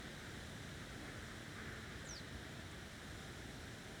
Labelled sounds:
Common Reed Bunting (Emberiza schoeniclus)
- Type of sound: flight call
- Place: Wijk bij Duurstede, Wijk bij Duurstede, Utrecht, Netherlands
- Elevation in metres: 4
- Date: 2019-10-26 8:57
- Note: Flight call given during autumn migration. Olympus LS12 with 2 Primo EM172 mics